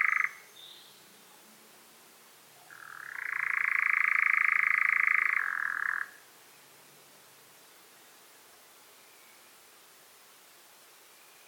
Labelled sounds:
European Nightjar (Caprimulgus europaeus)
- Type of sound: song